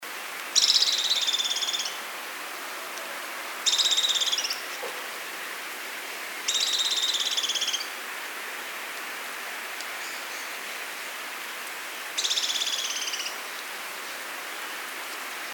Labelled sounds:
Mottle-cheeked Tyrannulet (Phylloscartes ventralis)
- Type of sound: song
- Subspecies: ventralis
- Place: Vale das Taquaras, RJ, Brazil
- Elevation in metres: 1000
- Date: 2009-07-13 10:35